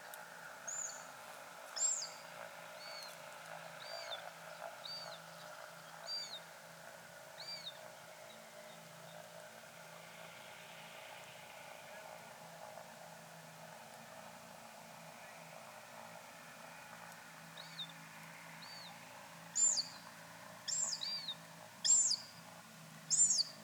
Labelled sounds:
Western Marsh Harrier (Circus aeruginosus)